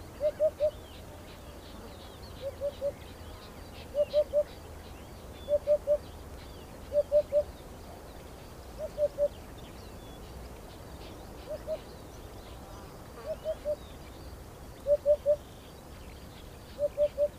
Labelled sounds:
Eurasian Hoopoe (Upupa epops)
- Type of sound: song